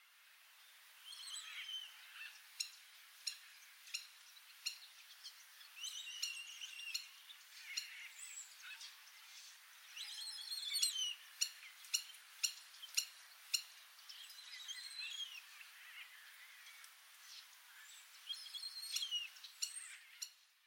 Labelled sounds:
Caspian Tern (Hydroprogne caspia)
- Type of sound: flight call
- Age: juvenile
- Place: Langue de Barbarie NP, Saint-Louis, Senegal
- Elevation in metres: 0
- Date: 2015-04-04 10:30
- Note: Flight call by young bird